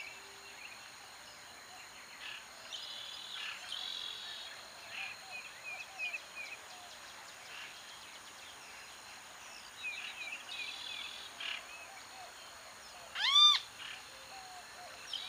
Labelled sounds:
Great Kiskadee (Pitangus sulphuratus)
- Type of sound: call